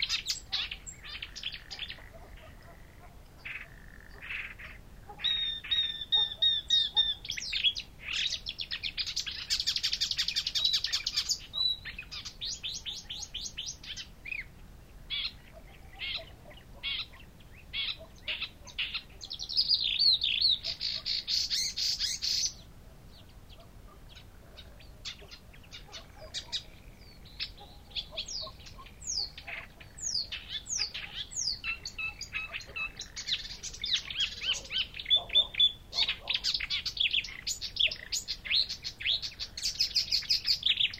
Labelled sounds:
Marsh Warbler (Acrocephalus palustris)
- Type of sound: song